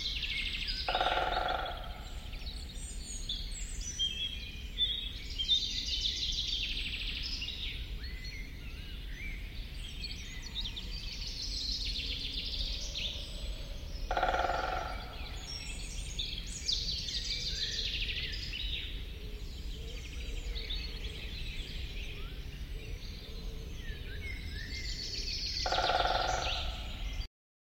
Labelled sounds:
Great Spotted Woodpecker (Dendrocopos major)